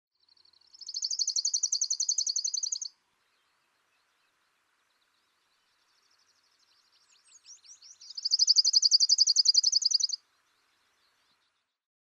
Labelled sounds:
Orange-crowned Warbler (Leiothlypis celata)
- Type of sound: song
- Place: Teller road, Nome, Alaska, United States
- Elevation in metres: 10
- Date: 2016-06-01 08:00